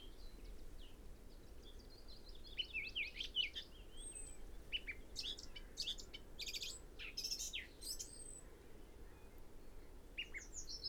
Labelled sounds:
Willow Warbler (Phylloscopus trochilus)
- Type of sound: song
- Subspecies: trochilus
- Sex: male
- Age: adult
- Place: Ryedale District (near West Lutton), North Yorkshire, England, United Kingdom
- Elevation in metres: 100
- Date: 2022-05-18 06:36
- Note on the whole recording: Willow warbler song ... not edited ... background noise